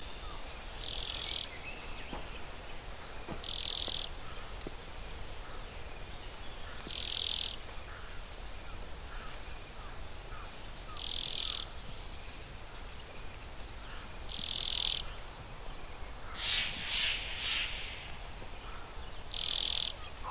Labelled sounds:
Crescent-chested Warbler (Oreothlypis superciliosa)
- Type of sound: song
- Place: Cerro San Felipe (La Cumbre), Oaxaca, Mexico
- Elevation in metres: 2600
- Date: 2001-03-11 07:30
- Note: ID certainty 100%. (Archiv. tape 121 side A track 23 seq. A)